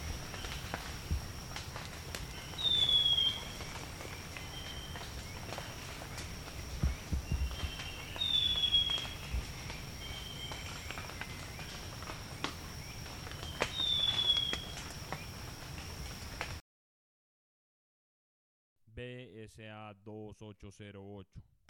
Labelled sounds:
Collared Gnatwren (Microbates collaris)